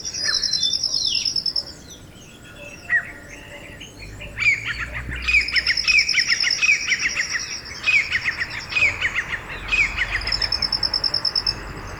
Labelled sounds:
Grey Francolin (Ortygornis pondicerianus)
- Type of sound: call
- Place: IIT Madras, Chennai, Tamil Nadu, India
- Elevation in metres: 10
- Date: 2019-02-27 06:17